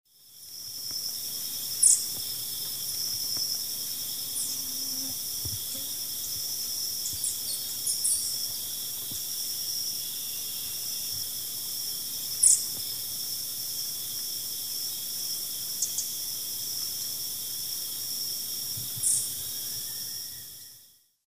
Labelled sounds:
Black-faced Dacnis (Dacnis lineata)
- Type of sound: call
- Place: Loreto: 'Pauya Camp 4', ca. 85 km SE of Juanjui, Peru
- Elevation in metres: 1000